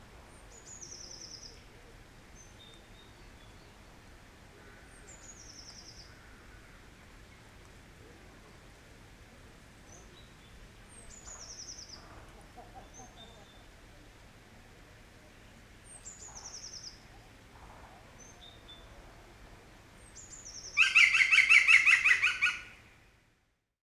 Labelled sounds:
European Green Woodpecker (Picus viridis)
- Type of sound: song